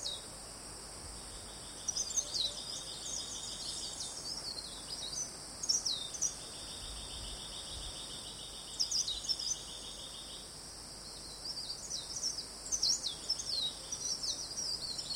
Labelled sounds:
Mountain Leaf Warbler (Phylloscopus trivirgatus)
- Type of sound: song